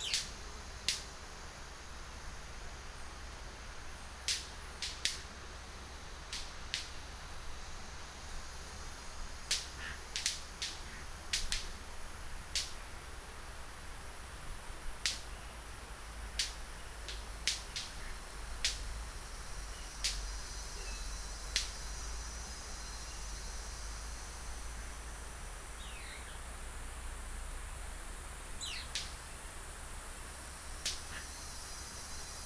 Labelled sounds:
Golden-collared Manakin (Manacus vitellinus)